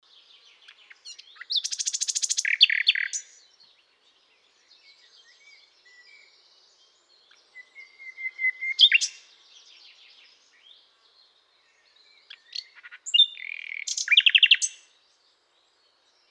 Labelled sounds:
Common Nightingale (Luscinia megarhynchos)
- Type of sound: song
- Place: Zwinbosjes, Knokke-Heist, West-Vlaanderen, Belgium
- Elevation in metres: 0
- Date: 2016-06-13